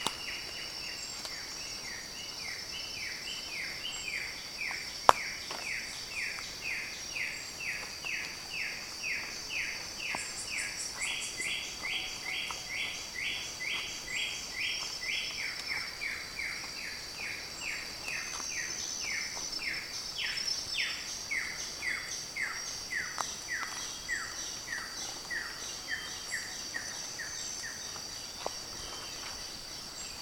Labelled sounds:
Olive Tanager (Chlorothraupis frenata)
- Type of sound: song
- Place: Cacha Tigre Post, PN Cordillera Azul, San Martin, Peru
- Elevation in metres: 700
- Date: 2012-10-04 06:30